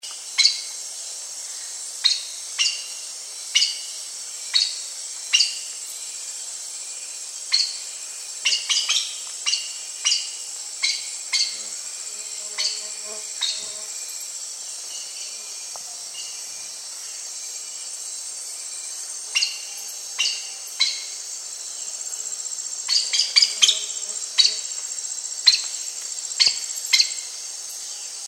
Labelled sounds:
Many-banded Aracari (Pteroglossus pluricinctus)
- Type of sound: call
- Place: Yarina Lodge, Rio Napo, Orellana, Ecuador
- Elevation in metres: 250
- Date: 2002-03-28 17:45